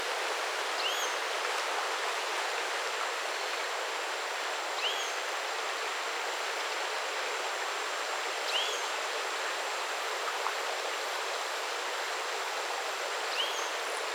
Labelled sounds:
White-lored Euphonia (Euphonia chrysopasta)
- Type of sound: call
- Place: Tumupasa, Iturralde, Departamento de La Paz, Bolivia
- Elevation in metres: 500
- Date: 2017-11-08 09:30
- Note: Same individual as background XC396305. Feeling quite sick all morning so few recordings from this interesting, rather swampy lowland site, about half our drive down from Sadiri Lodge. Along road to Tuichi? Highpass 400 Hz or so, suffering from crappy contact or crappy cable causing breaks (and misery back at home!), had nice recordings of this species but many lost...I do not use headphones with me Sennheiser me66. Next time!